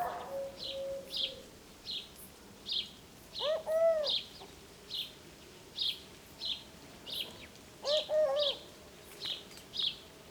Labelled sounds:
House Sparrow (Passer domesticus)
- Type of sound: call